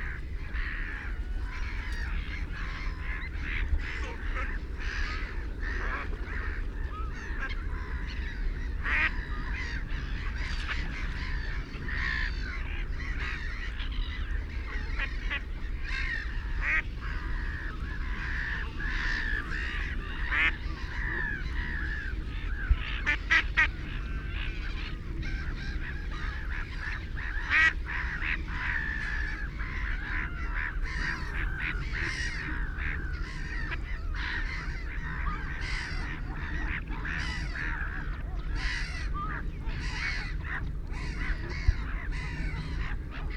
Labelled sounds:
Black-headed Gull (Chroicocephalus ridibundus)
- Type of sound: call